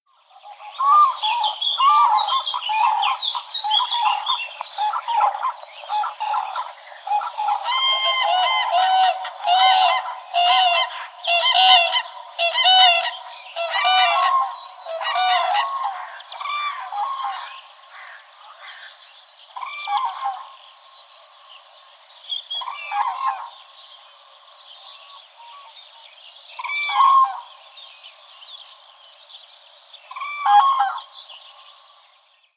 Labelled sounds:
Common Crane (Grus grus)
- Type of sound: call
- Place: Pevestorfer Wiesen, Hoehbeck, Lower Saxony, Germany
- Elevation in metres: 20
- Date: 2013-06-18 05:30